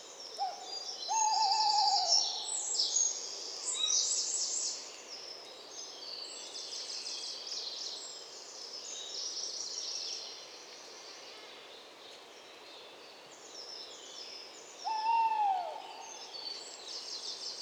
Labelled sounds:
Tawny Owl (Strix aluco)
- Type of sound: song